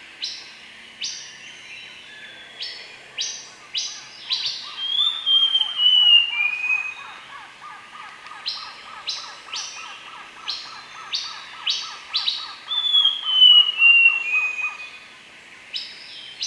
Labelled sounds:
Moustached Babbler (Malacopteron magnirostre)
- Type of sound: song